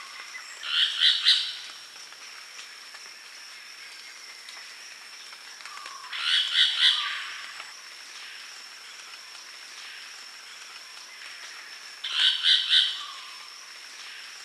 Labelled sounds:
Pernambuco Foliage-gleaner (Automolus lammi)
- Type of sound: song